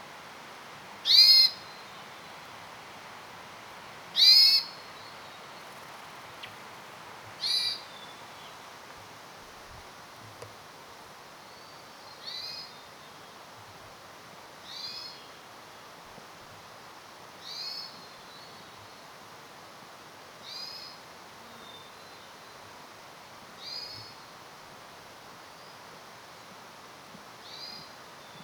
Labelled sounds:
Hermit Thrush (Catharus guttatus)
- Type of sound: call